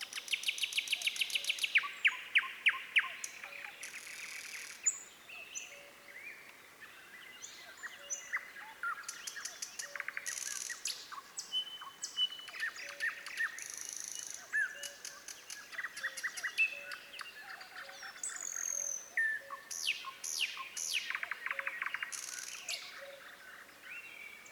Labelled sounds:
Thrush Nightingale (Luscinia luscinia)
- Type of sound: song